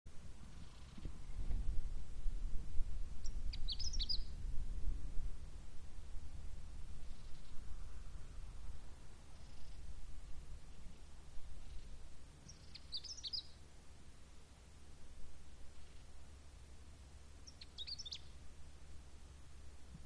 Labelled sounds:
Plain Leaf Warbler (Phylloscopus neglectus)
- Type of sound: call, song
- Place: Tanot, Jaisalmer, Rajasthan, India
- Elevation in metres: 90
- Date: 2015-11-22 09:30
- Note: At early morning bird was seen on capparis sp and salvadoara sp